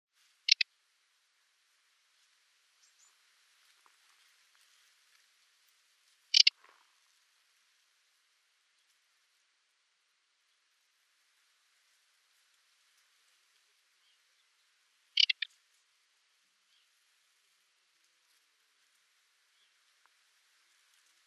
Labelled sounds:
Sedge Warbler (Acrocephalus schoenobaenus)
- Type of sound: alarm call
- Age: adult
- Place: Kiskunhalas, Kiskunhalas District, Bács-Kiskun, Hungary
- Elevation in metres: 130
- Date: 2020-08-14 16:00